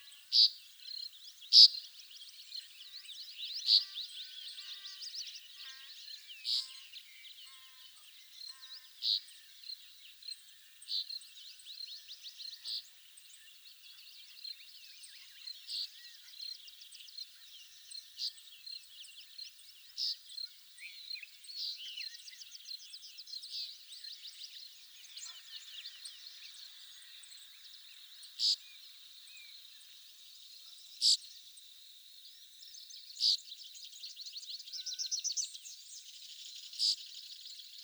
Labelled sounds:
Northern Rough-winged Swallow (Stelgidopteryx serripennis)
- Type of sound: flight call
- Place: San Pablo Etla, San Pablo Etla, Oaxaca, Mexico
- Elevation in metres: 1700
- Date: 2023-06-28 06:36